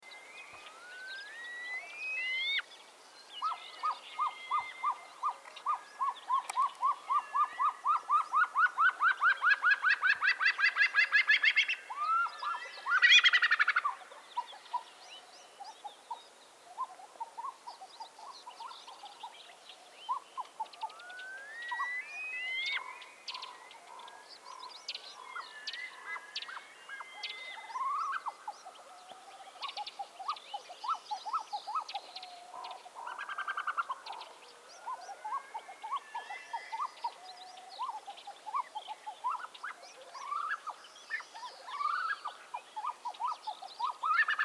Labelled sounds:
Altai Snowcock (Tetraogallus altaicus)
- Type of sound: call, song
- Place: Baga Bogt, Baruunbayan-Ulaan, Övörkhangai, Mongolia
- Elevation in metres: 2650
- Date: 2017-05-27 06:11